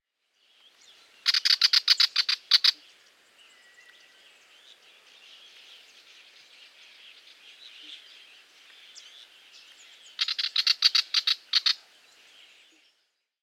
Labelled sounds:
Willie Wagtail (Rhipidura leucophrys)
- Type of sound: call
- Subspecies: leucophrys
- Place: Chiltern, Victoria, Australia
- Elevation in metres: 200
- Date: 2013-10-17 12:30
- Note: 'Scratchy' call